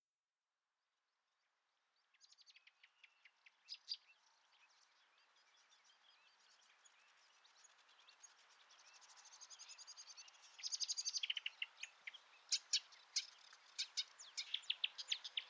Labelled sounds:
Marsh Warbler (Acrocephalus palustris)
- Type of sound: song
- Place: Cadzand, Sluis, Zeeland, Netherlands
- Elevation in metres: 0
- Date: 2018-05-12 22:28